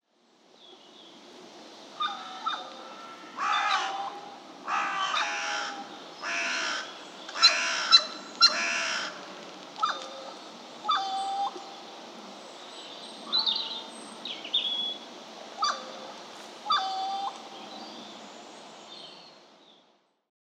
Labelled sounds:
Carrion Crow (Corvus corone)
- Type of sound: call
- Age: adult
- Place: Sisalde, Ames, A Coruña, Galicia, Spain
- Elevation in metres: 30
- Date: 2023-12-24 14:00
- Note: SNR 46dB (ISO/ITU).Three carrion crows calling from a Eucaliptus top